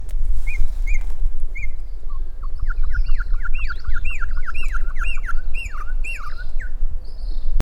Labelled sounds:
Venezuelan Troupial (Icterus icterus)
- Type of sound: duet, song
- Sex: female, male
- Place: Cabo Rojo National Wildlife Refuge, Cabo Rojo, Puerto Rico
- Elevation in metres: 20
- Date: 2013-05-31 06:00